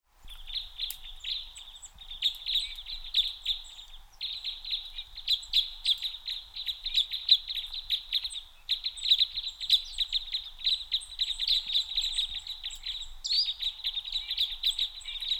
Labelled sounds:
Red Crossbill (Loxia curvirostra)
- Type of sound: flight call
- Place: Gmina Lipowiec Kościelny, mławski, mazowieckie, Poland
- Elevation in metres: 170
- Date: 2017-01-15 12:00
- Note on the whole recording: Habitat: coniferous forest - larch and pine